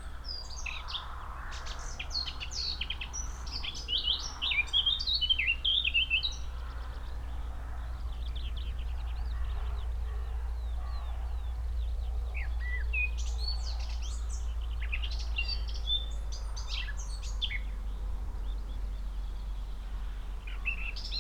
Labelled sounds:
Eurasian Blackcap (Sylvia atricapilla)
- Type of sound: song